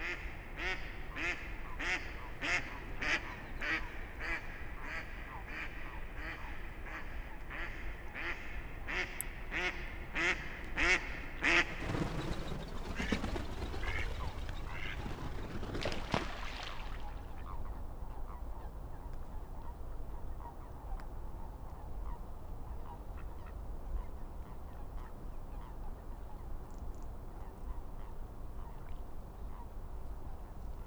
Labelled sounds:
Mallard (Anas platyrhynchos)